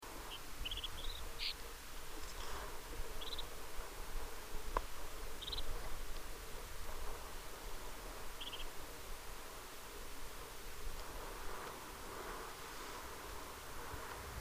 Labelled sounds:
Snow Bunting (Plectrophenax nivalis)
- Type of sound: flight call
- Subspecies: nivalis
- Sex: female, male
- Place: Konstancin-Jeziorna (near Obory), Piaseczno County, Masovian Voivodeship, Poland
- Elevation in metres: 80
- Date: 2013-03-17 14:00
- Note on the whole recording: 2 males and 2 females, highly cleaned, relative distance - 30 - 50m